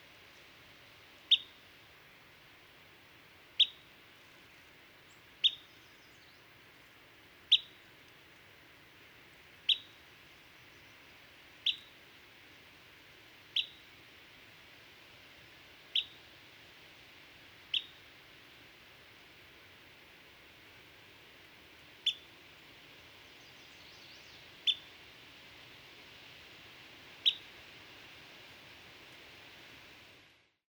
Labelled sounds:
Alder Flycatcher (Empidonax alnorum)
- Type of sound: call